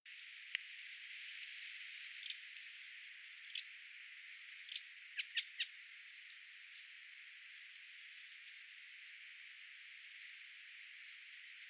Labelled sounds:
Mountain Wren (Troglodytes solstitialis)
- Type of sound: call
- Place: Cajamarca, Tolima, Colombia
- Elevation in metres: 2800
- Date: 2013-03-23 14:00
- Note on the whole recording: Ref: OHM393. Regrabación de XC128250